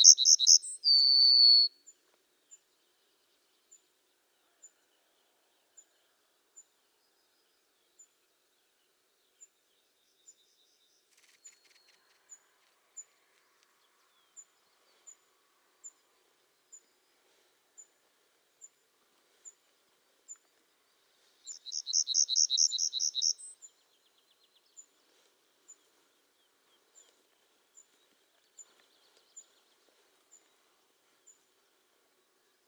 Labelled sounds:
Pine Bunting (Emberiza leucocephalos)
- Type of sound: song